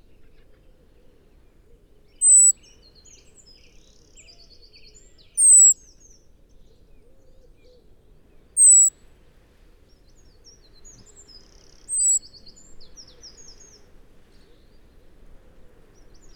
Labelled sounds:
Song Thrush (Turdus philomelos)